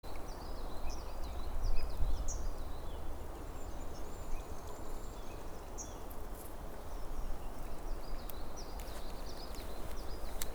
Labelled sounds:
Goldcrest (Regulus regulus)
- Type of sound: song
- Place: Noyabrsk, Gorod Noyabr'sk, Yamalo-Nenetskiy, Russian Federation
- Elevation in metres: 100
- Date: 2018-06-11 06:30